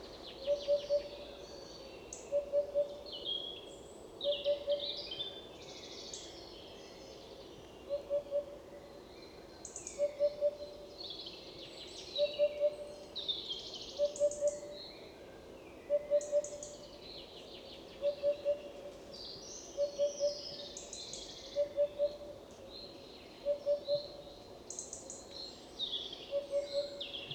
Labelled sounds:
Eurasian Hoopoe (Upupa epops)
- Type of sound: song
- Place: Fontainebleau, Seine-et-Marne, Île-de-France, France
- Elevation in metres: 130
- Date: 2020-05-18 06:00